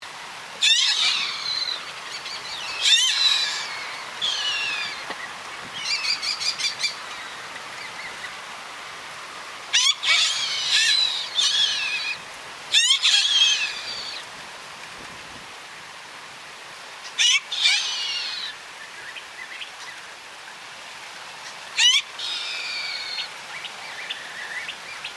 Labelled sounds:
Black-billed Magpie (Pica hudsonia)
- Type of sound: begging call
- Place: Nevada (near Winnemucca), Humboldt County, Nevada, United States
- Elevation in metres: 1800
- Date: 2017-05-25 14:00